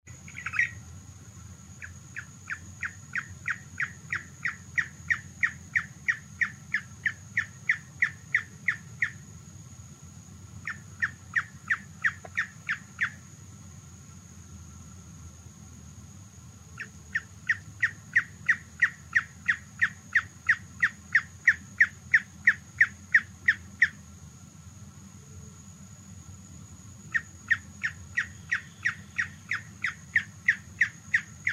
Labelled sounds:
Southern White-fringed Antwren (Formicivora grisea)
- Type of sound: call, song
- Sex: female, male
- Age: adult
- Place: Ilha do Lisboa, Mundaú Lagoon, Maceió, Alagoas, Brazil
- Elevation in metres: 0
- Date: 2021-05-05 09:00